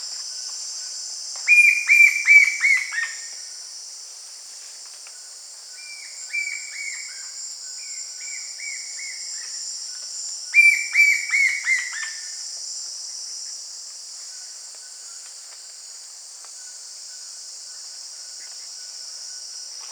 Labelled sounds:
Cream-colored Woodpecker (Celeus flavus)
- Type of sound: song
- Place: Sani Lodge, Sucumbíos, Ecuador
- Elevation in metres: 240
- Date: 2019-05-12 09:00